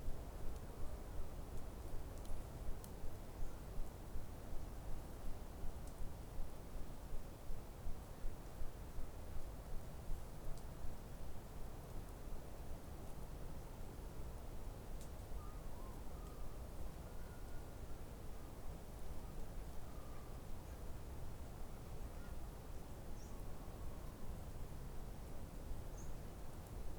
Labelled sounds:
Chatham Snipe (Coenocorypha pusilla)